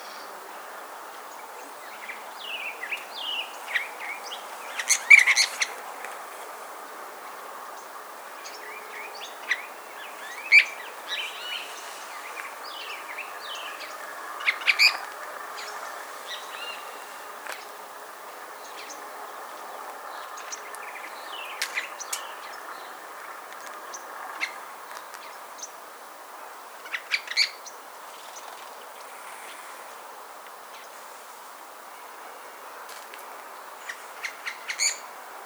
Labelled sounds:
Nutting's Flycatcher (Myiarchus nuttingi)
- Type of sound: call